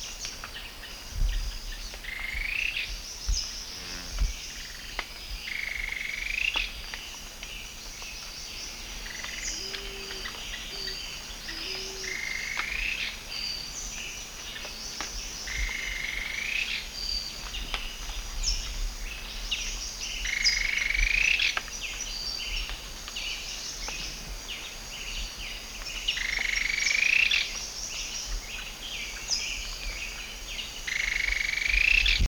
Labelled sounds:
Yellow Tyrannulet (Capsiempis flaveola)
- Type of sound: song